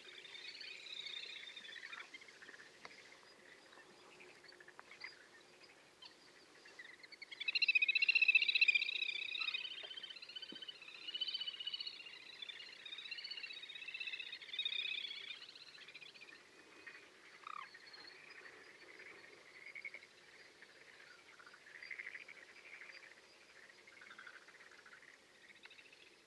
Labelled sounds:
Little Grebe (Tachybaptus ruficollis)
- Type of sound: call